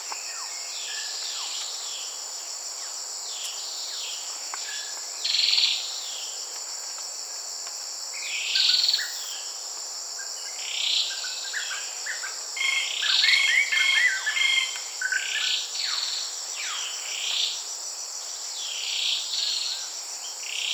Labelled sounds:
Dark-necked Tailorbird (Orthotomus atrogularis)
- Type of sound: song